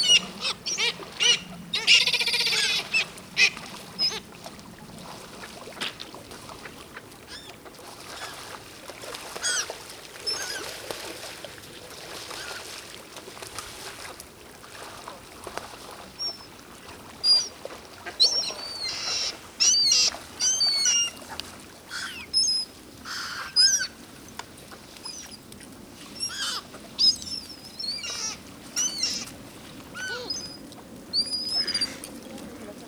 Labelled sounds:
Common Gull (Larus canus)
- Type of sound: call